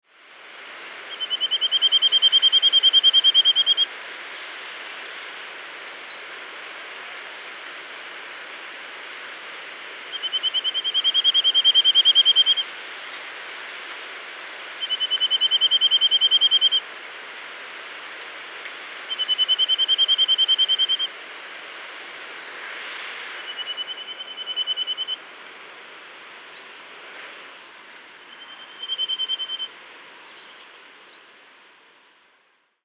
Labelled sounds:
Corsican Nuthatch (Sitta whiteheadi)
- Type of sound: song
- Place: Georges de la Restonica, Corsica, France
- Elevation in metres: 850
- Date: 2018-04-06 14:51